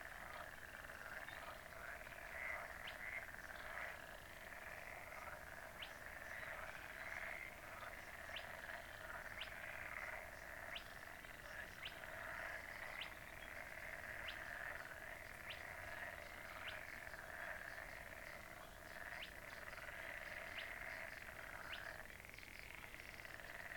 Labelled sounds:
Baillon's Crake (Zapornia pusilla)
- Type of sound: song